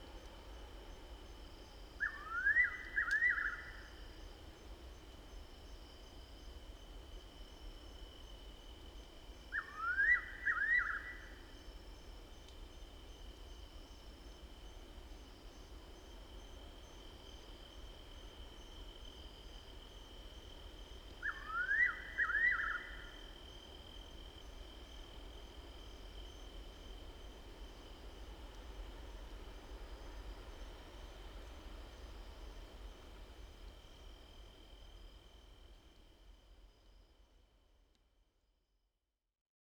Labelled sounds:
Fiery-necked Nightjar (Caprimulgus pectoralis)
- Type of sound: song